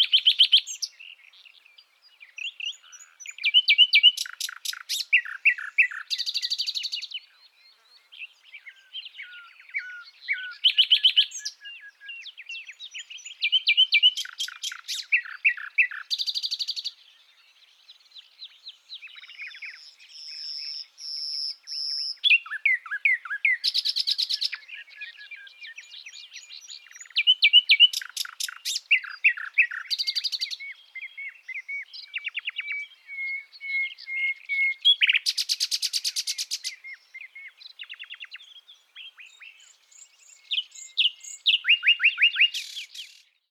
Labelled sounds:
Common Nightingale (Luscinia megarhynchos)
- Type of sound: song